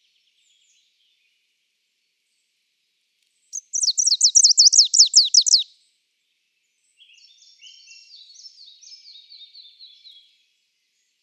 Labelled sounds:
Greenish Warbler (Phylloscopus trochiloides)
- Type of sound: song